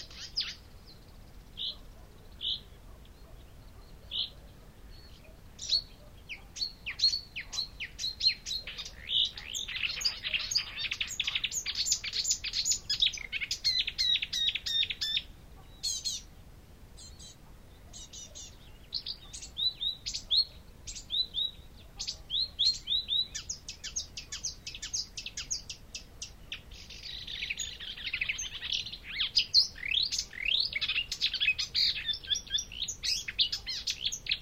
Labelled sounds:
Marsh Warbler (Acrocephalus palustris)
- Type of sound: song